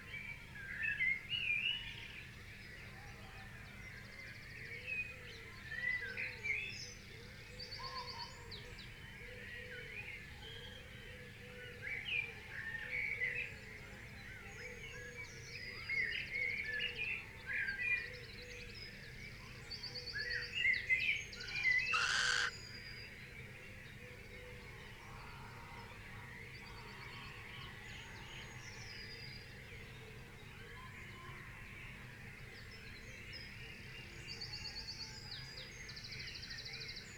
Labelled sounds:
Little Owl (Athene noctua)
- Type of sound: call